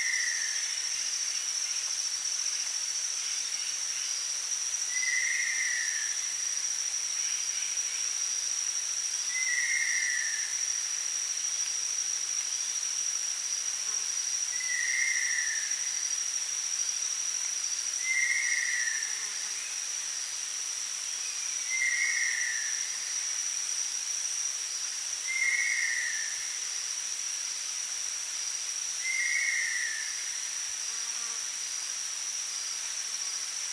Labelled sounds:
Little Tinamou (Crypturellus soui)
- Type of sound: song